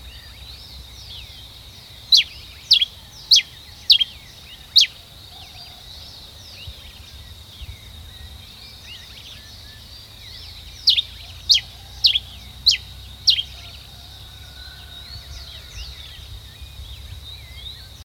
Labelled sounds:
Red Pileated Finch (Coryphospingus cucullatus)
- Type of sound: song